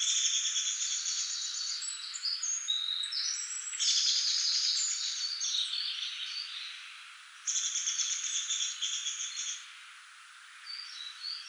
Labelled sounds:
Song Thrush (Turdus philomelos)